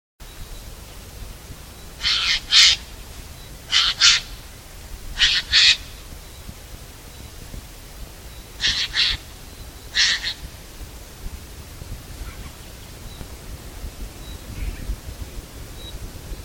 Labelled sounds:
Eurasian Jay (Garrulus glandarius)
- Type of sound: call
- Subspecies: graecus
- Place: Zlatinata, Strelcha, Pazardzhik Province, Bulgaria
- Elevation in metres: 480
- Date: 2015-04-06 17:20